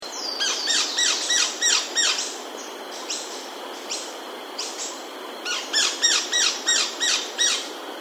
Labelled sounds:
Olive Tanager (Chlorothraupis frenata)
- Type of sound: call
- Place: Río Macuñucú, Amboró NP, Santa Cruz, Bolivia
- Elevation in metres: 400
- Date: 1996-09-26 7:16
- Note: SACC: Ridgely & Greenfield (2001) treated the South American subspecies frenata as a separate species from Chlorothraupis carmioli based on descriptions of voice and disjunct distribution